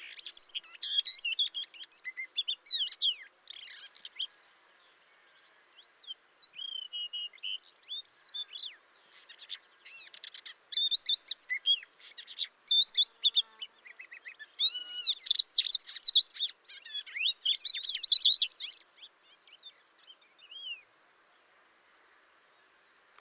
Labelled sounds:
Thekla's Lark (Galerida theklae)
- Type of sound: song